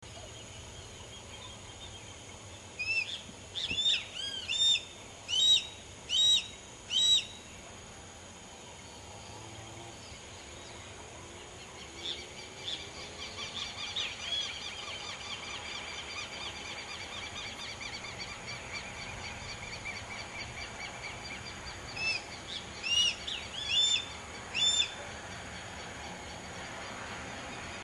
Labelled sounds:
Harris's Hawk (Parabuteo unicinctus)
- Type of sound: song
- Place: Minas, Uruguay
- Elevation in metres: 00
- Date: 2006-12-29 19:30